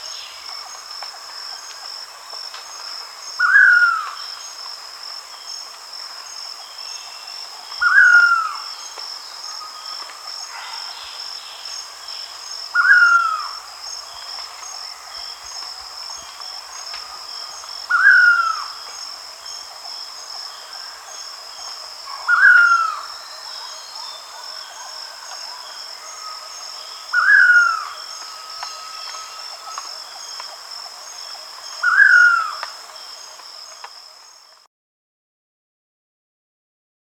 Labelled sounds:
Blue-headed Pitta (Hydrornis baudii)
- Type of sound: song